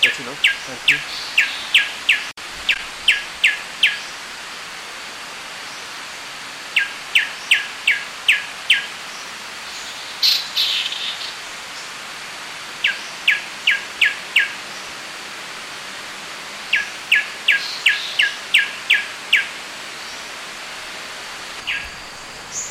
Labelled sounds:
Pin-striped Tit-Babbler (Mixornis gularis)
- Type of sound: call